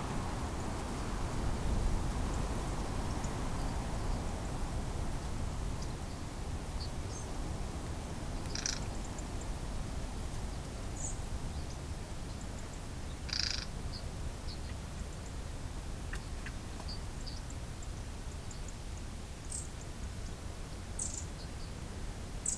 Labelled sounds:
Mistle Thrush (Turdus viscivorus)
- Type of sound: call